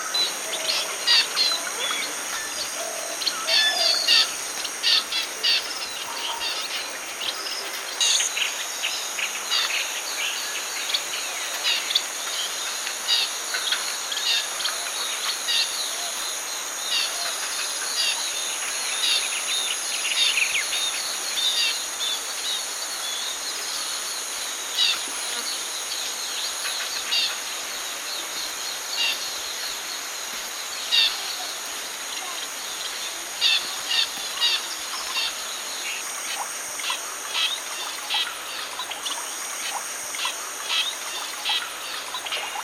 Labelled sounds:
Black-throated Munia (Lonchura kelaarti)
- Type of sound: call
- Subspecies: kelaarti
- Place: Kudawa town, Ratnapura, Sabaragamuwa Province, Sri Lanka
- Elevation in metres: 300
- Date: 2007-03-05 10:30